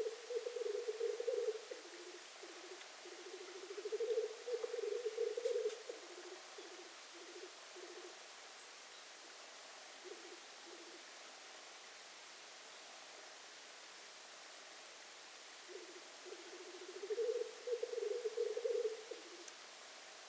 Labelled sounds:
Black Grouse (Lyrurus tetrix)